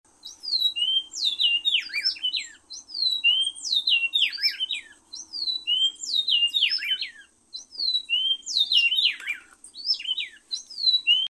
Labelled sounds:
Spot-breasted Wren (Pheugopedius maculipectus)
- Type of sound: song
- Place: Santiago, Santiago, Nuevo Leon, Mexico
- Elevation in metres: 700
- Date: 2023-08-04 06:23